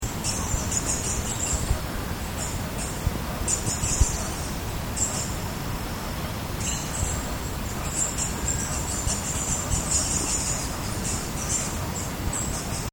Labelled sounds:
Red-flanked Lorikeet (Hypocharmosyna placentis)
- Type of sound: call
- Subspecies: placentis
- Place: Har, Kai Besar, Moluccas, Indonesia
- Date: 1994-04-26 11:25